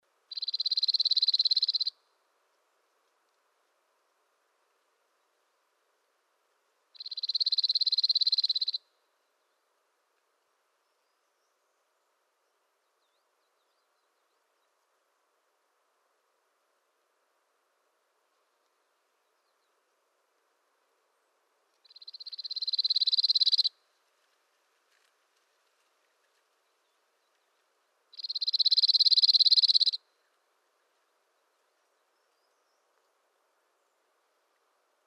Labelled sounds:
Cirl Bunting (Emberiza cirlus)
- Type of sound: call, song
- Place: Serra de Castelltallat, Catalonia, Spain
- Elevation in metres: 750
- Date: 2019-02-22 13:15
- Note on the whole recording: Perched bird singing and some calls: 1:15; 1:17; 1:20; 1:24; 1:29; 1:32